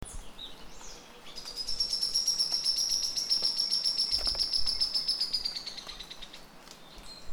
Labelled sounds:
Buff-fronted Foliage-gleaner (Dendroma rufa)
- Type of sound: song
- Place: São Miguel Arcanjo, São Paulo, Brazil
- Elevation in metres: 800
- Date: 2016-10-06 06:30